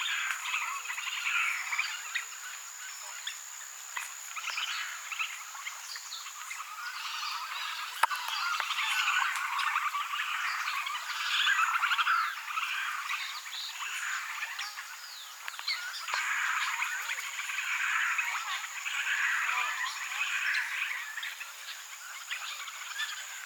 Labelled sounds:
Black Crake (Zapornia flavirostra)
- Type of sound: song